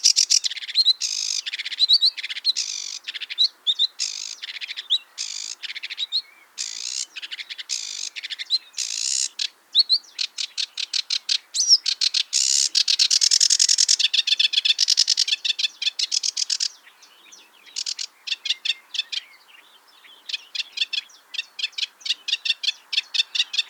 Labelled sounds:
Sedge Warbler (Acrocephalus schoenobaenus)
- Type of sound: song